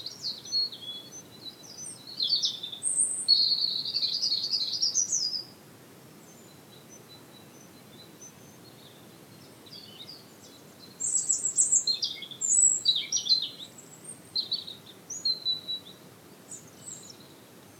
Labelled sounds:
European Robin (Erithacus rubecula)